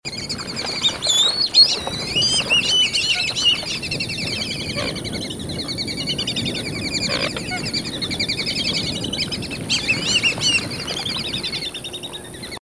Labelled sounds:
Black-bellied Whistling Duck (Dendrocygna autumnalis)
- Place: Sweetwater Wetlands Park (near Micanopy), Alachua County, Florida, United States
- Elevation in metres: 20
- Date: 2018-03-14 11:30
- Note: Normalized. Observed in Sweetwater Wetlands Preserve Park, Alachua County, Florida. Multiple birds in vegetation along road